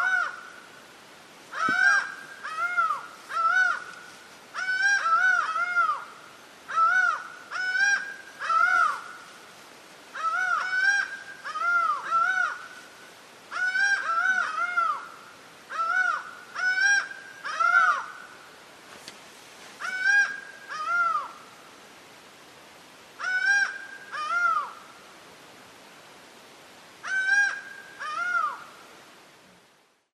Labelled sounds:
Laughing Falcon (Herpetotheres cachinnans)